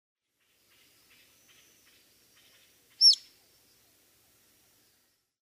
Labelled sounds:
Sulphury Flycatcher (Tyrannopsis sulphurea)
- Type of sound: call
- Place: Sabanitas, Inirida, Guainia, Colombia
- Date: 2021-11-23 06:00